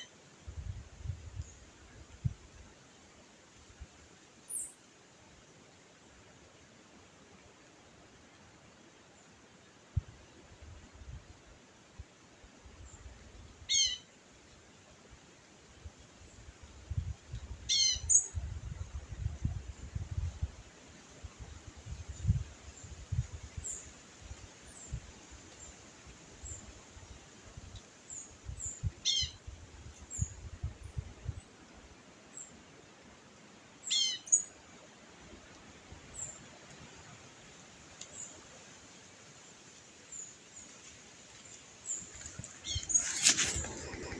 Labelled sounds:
Orange-bellied Euphonia (Euphonia xanthogaster)
- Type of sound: song